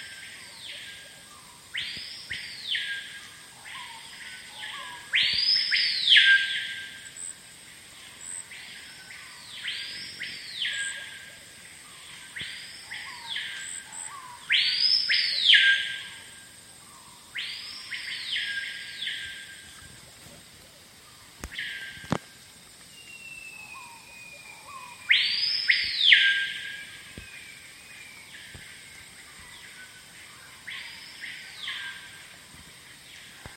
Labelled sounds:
Screaming Piha (Lipaugus vociferans)
- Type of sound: song